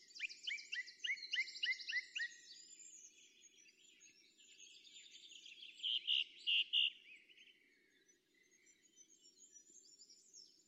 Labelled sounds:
Ring Ouzel (Turdus torquatus)
- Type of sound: song